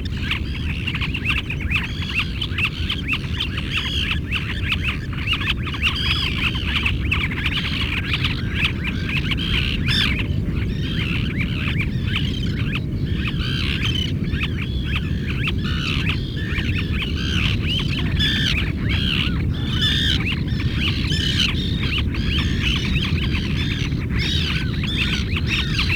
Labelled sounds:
Semipalmated Plover (Charadrius semipalmatus)
- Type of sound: call